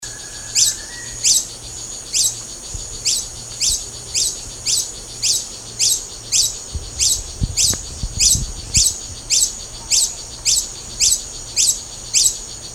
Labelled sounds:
Long-billed Hermit (Phaethornis longirostris)
- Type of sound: song
- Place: La Selva Biological Station, Sarapiqui, Heredia, Costa Rica
- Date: 2010-05-21 14:18